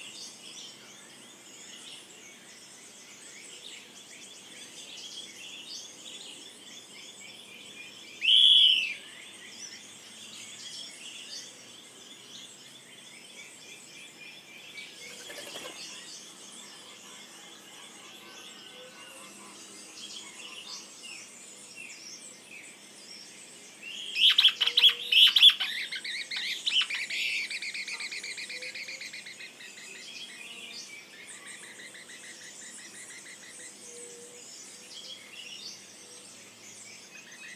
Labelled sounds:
Yellow-bellied Elaenia (Elaenia flavogaster)
- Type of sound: call